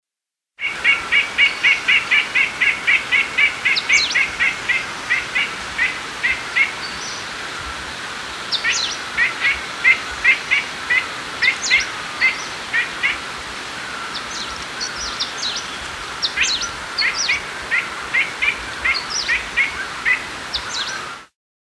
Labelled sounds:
White-throated Bulbul (Alophoixus flaveolus)
- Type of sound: call, song
- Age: adult
- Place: Wangdinong camp, north of Zhemgang, Trongsa, Bhutan
- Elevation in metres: 950
- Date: 1994-05-05 16:00
- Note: Yellow-vented Warbler call note in background